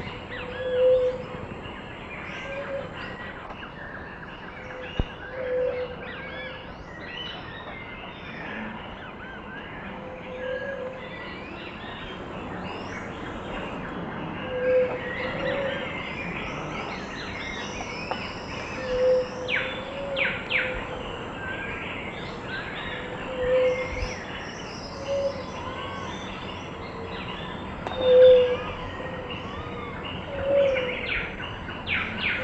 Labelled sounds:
Grey-fronted Dove (Leptotila rufaxilla)
- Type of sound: song